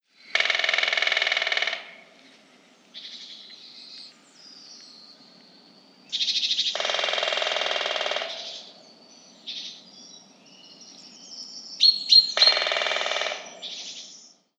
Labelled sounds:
Grey-headed Woodpecker (Picus canus)
- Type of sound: drumming
- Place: Baggböle, Umeå, Västerbottens län, Sweden
- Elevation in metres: 10
- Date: 2022-03-31 09:00